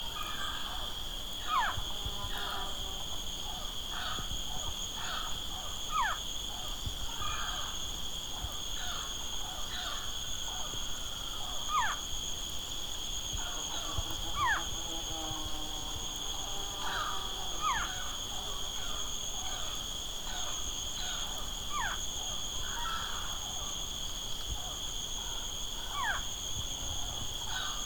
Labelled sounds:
Amazonian Antshrike (Thamnophilus amazonicus)
- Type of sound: call
- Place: Tabajos tracks, Sao Gabriel da Cachoeira, Amazonas, Brazil
- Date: 2006-07-24 08:00
- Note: ID certainty 100%. (Archiv. tape 393 side B track 42 seq. B)